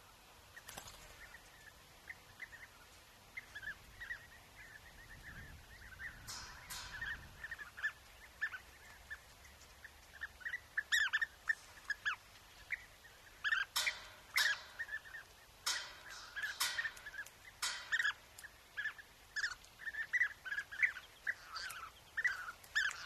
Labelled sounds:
European Bee-eater (Merops apiaster)